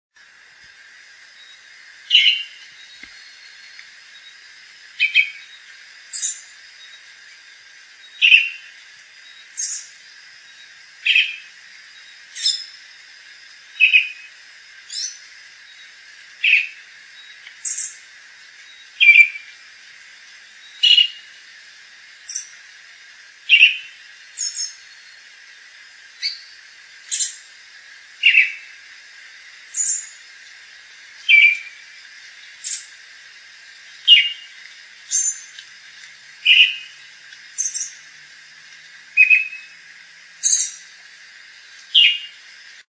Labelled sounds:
Black-hooded Thrush (Turdus olivater)
- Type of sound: song
- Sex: male
- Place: Rancho Grande, Parque Nacional Henri Pittier, Aragua, Venezuela
- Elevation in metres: 1100
- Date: 2004-02-27 17:30
- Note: One thrush (probably a male) singing from a high treetop in a foggy evening. Identified by J. E. Miranda and D. Ascanio